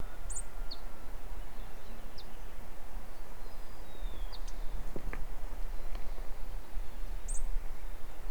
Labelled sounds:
Scarlet-bellied Mountain Tanager (Anisognathus igniventris)
- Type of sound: call
- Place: Vereda Alfaro, San Mateo, Boyacá, Colombia
- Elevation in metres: 2900
- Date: 2019-07-06 6:00